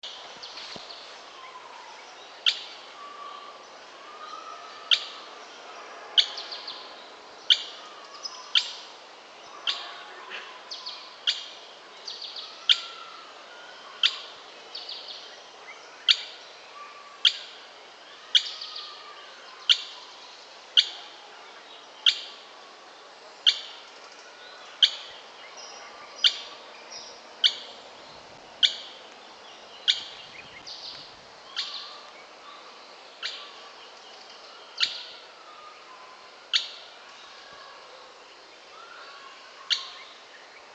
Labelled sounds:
African Goshawk (Accipiter tachiro)
- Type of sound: call
- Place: Spring Valley, Nairobi, Kenya
- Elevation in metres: 1700
- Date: 1998-10-11 06:45